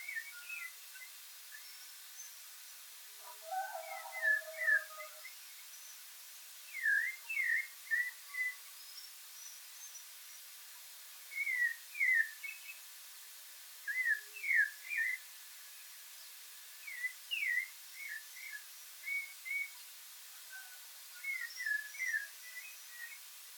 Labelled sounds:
Pale-breasted Thrush (Turdus leucomelas)
- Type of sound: song